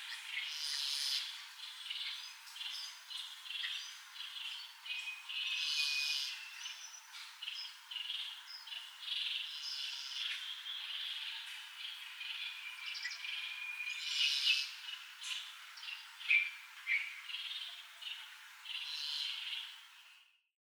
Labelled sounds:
Red-billed Starling (Spodiopsar sericeus)
- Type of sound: call